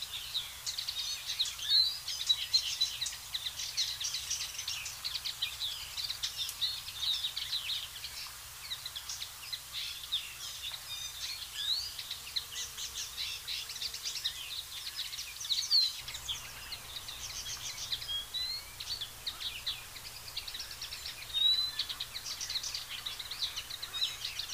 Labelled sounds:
Common Linnet (Linaria cannabina)